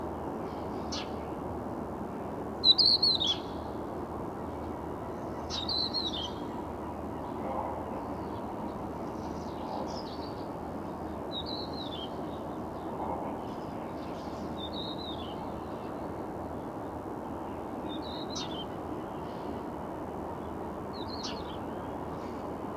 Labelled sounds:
Crested Lark (Galerida cristata)
- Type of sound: song
- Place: Arrondissement de Narbonne (near Gruissan), Aude, Occitanie, France
- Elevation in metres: 0
- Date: 2021-09-24 07:00